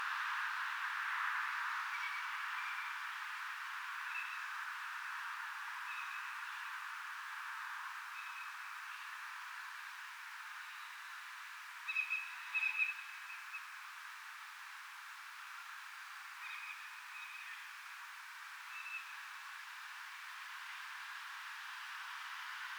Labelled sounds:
Bar-tailed Godwit (Limosa lapponica)
- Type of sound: flight call, nocturnal flight call
- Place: Aljarafe (near Sanlúcar la Mayor), Sevilla, Andalucía, Spain
- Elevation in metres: 140
- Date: 2023-05-27 00:40
- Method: in the hand